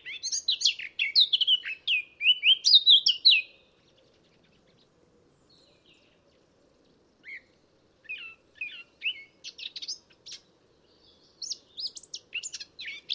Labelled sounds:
Eurasian Blackcap (Sylvia atricapilla)
- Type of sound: song